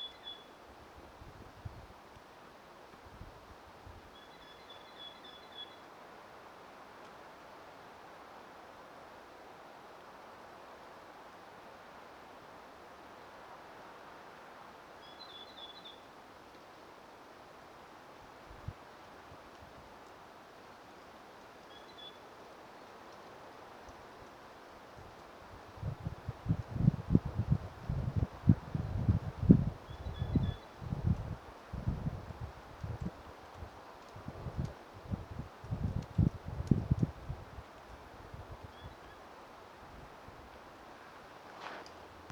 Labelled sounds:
Krüper's Nuthatch (Sitta krueperi)
- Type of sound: song